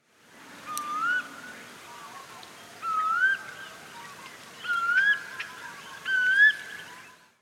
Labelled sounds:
Pacific Koel (Eudynamys orientalis)
- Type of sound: song
- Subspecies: cyanocephalus
- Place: Mount Carbine, Queensland, Australia
- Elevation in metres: 360
- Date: 2013-11-05 08:30
- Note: Coo-ee call